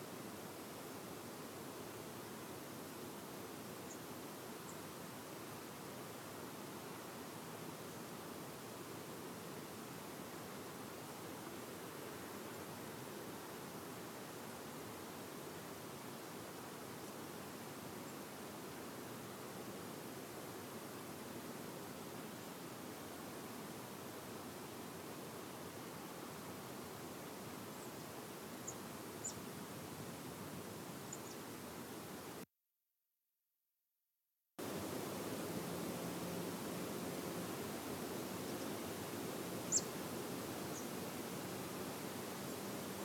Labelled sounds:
European Crested Tit (Lophophanes cristatus)
- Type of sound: call